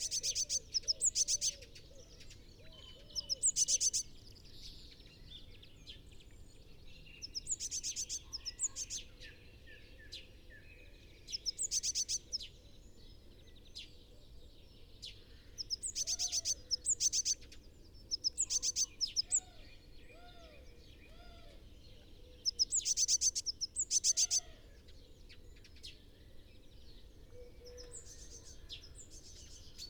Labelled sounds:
Eurasian Blue Tit (Cyanistes caeruleus)